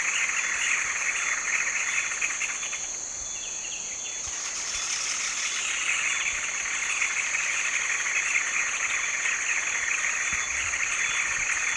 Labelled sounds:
White-headed Wood Hoopoe (Phoeniculus bollei)
- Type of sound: song